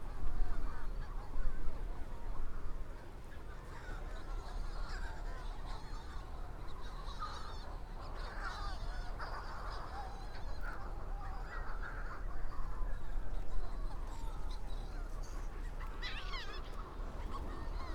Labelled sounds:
Manx Shearwater (Puffinus puffinus)
- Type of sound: call